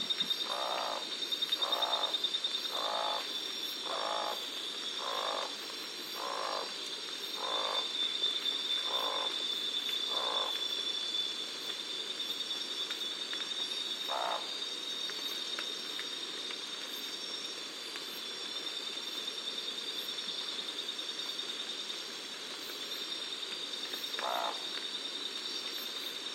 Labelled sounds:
Moluccan Scops Owl (Otus magicus)
- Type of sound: call
- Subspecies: obira
- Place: Obi, South Halmahera Regency, North Maluku, Indonesia
- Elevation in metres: 40
- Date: 2017-07-17 21:00